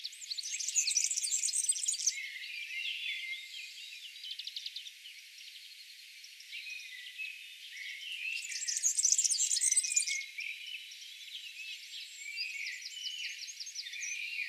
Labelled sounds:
European Serin (Serinus serinus)
- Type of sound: song
- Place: Corte, Haute-Corse, Corse, France
- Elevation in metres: 460
- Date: 2015-05-07 06:00